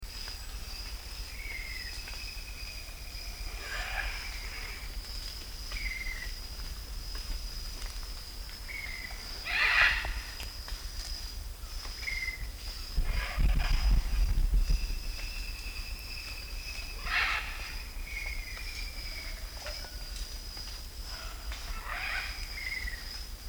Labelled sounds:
Zimmer's Tody-Tyrant (Hemitriccus minimus)
- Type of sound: call
- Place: Cristalino Jungle Lodge, MT, Brazil
- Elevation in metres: 240
- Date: 2004-06-17
- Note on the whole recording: Previously published on AVoCet as AV10111. Certainty: less than 100%. ID determined by: not seen; tentative ID; several species sound similar. GPS: Google Earth. could include song